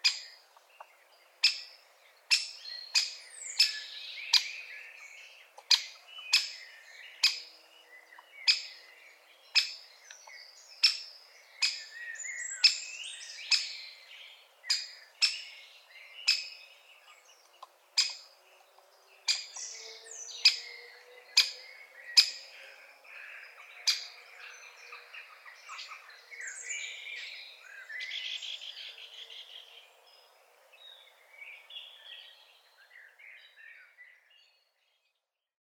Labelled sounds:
Great Spotted Woodpecker (Dendrocopos major)